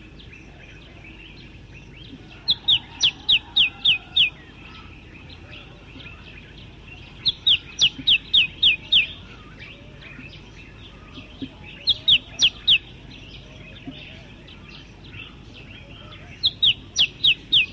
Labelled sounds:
Splendid Sunbird (Cinnyris coccinigastrus)
- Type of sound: song